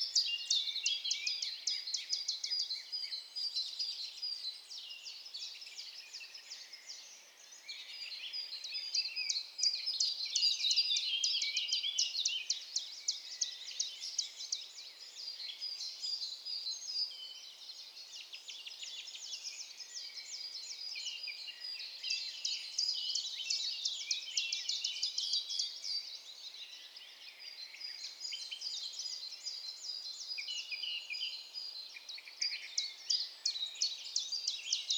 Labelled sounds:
Common Chiffchaff (Phylloscopus collybita)